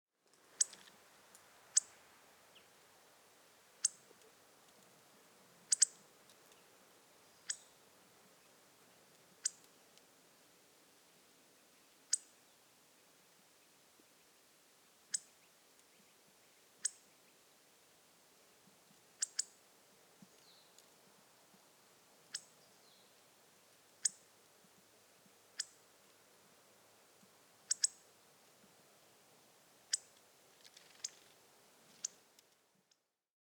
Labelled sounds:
Hawfinch (Coccothraustes coccothraustes)
- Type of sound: call
- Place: Castelnau-de-Montmiral, Tarn, Occitanie, France
- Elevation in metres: 380
- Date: 2024-01-21 12:35